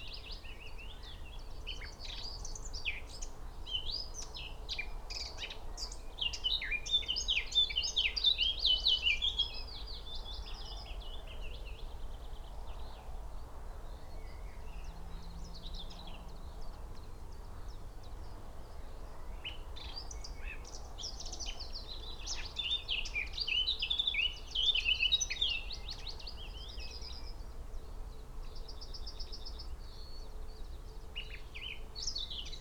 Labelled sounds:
Eurasian Blackcap (Sylvia atricapilla)
- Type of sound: song